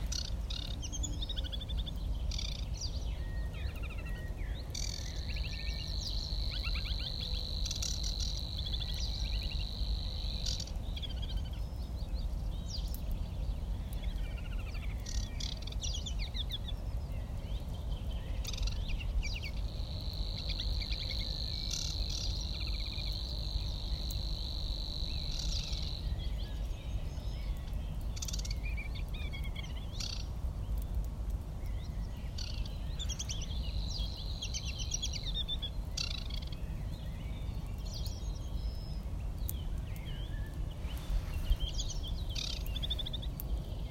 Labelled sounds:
Aquatic Warbler (Acrocephalus paludicola)
- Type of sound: song
- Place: Meißen (near Schönfeld), Dresden, Sachsen, Germany
- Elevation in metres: 130
- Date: 2020-04-27 09:30